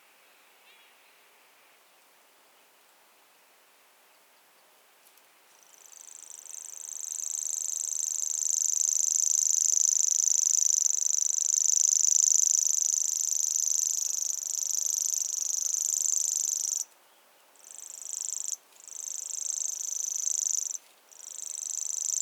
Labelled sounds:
Common Grasshopper Warbler (Locustella naevia)
- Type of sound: song